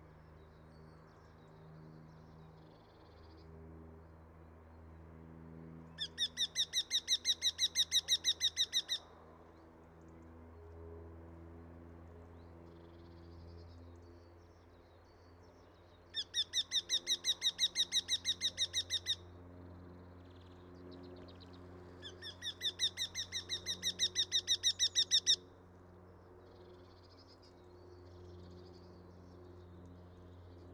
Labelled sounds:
Eurasian Wryneck (Jynx torquilla)
- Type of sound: song